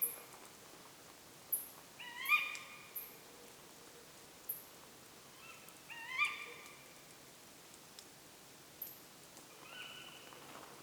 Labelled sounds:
Tawny Owl (Strix aluco)
- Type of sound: call